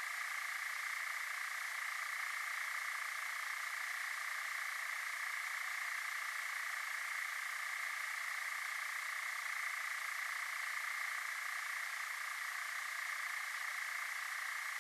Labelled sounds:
European Nightjar (Caprimulgus europaeus)
- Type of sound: song